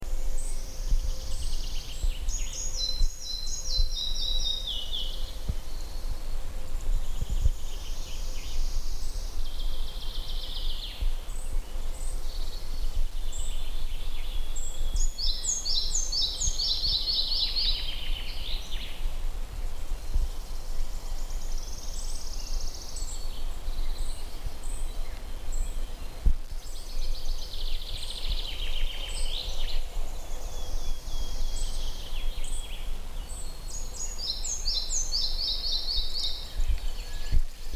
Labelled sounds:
Red-breasted Flycatcher (Ficedula parva)
- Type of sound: song
- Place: Carlsnäs, Värnamo, Småland, Sweden
- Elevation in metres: 200
- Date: 1999-05-24 7:45